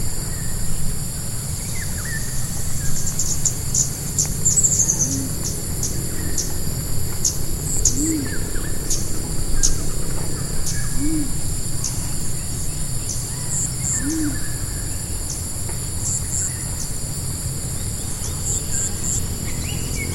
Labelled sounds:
Silvery Pigeon (Columba argentina)
- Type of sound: song
- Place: Teluk Dalam, Kabupaten Simeulue, Aceh, Indonesia
- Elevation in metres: 20
- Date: 2018-07-06 09:00
- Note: Random location on Simeulue selected to avoid disclosure of site for this Critically Endangered species. Bird observed vocalising during recording